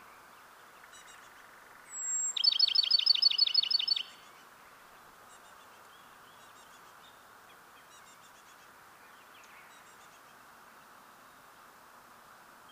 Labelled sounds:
Bachman's Sparrow (Peucaea aestivalis)
- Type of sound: song